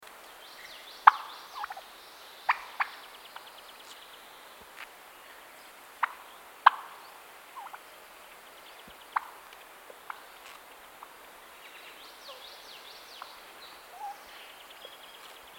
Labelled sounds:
Wild Turkey (Meleagris gallopavo)
- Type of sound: call
- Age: juvenile
- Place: Blue Bell Campground, Custer State Park, South Dakota, United States
- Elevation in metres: 1500
- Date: 2012-06-22 06:10
- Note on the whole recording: Nervous calls and foraging sounds (stripping seeds from grass) from 3 adult turkeys after I had inadvertently flushed approximately 15 juvenile turkeys that were with them into the nearby pine trees. Juvenile calls toward the end of the cut (higher-pitched calls starting around 1:18)